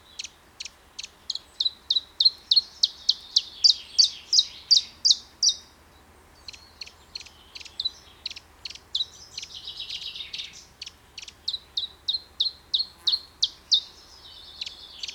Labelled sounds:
Iberian Chiffchaff (Phylloscopus ibericus)
- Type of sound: song